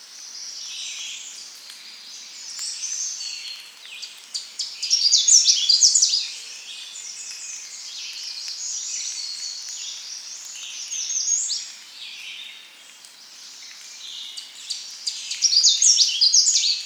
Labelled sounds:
Canada Warbler (Cardellina canadensis)
- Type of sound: song